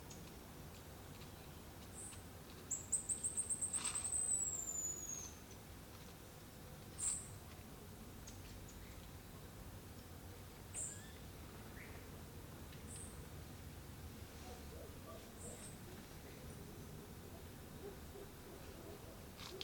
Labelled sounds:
Green-and-black Fruiteater (Pipreola riefferii)
- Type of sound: song
- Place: San Antonio Del Tequendama, Cundinamarca, Colombia
- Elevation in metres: 2500
- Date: 2019-08-28 08:10